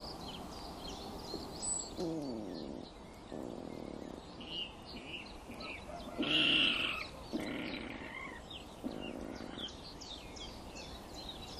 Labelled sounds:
Water Rail (Rallus aquaticus)
- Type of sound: call
- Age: adult
- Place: Chotěšov, Plzeň-South District, Plzeň Region, Czech Republic
- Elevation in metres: 360
- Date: 2023-04-08 20:30